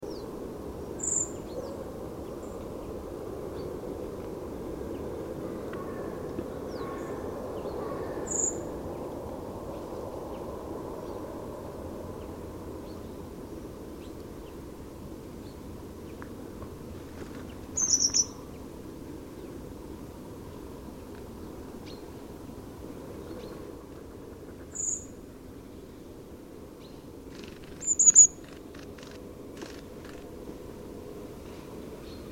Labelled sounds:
Great Tit (Parus major)
- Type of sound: call
- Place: Joyeux, Ain, Auvergne-Rhône-Alpes, France
- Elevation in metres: 280
- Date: 2018-12-15 09:30